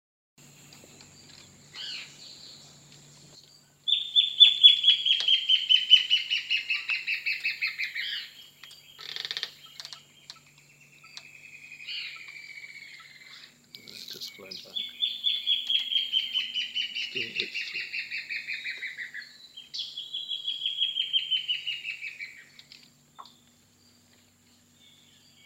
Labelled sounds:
Ash-breasted Antbird (Myrmoborus lugubris)
- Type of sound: song
- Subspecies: stictopterus
- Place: Anavilhanas Archipelago, Amazonas, Brazil
- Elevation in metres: 10
- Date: 2015-08-08 10:00